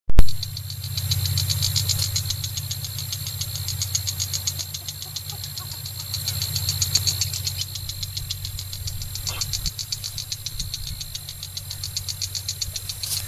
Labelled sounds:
Wren-like Rushbird (Phleocryptes melanops)
- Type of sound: song
- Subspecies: melanops
- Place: Wetland Batuco, Batuco, Región Metropolitana, Chile
- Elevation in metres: 500
- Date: 2007-04-26 10:30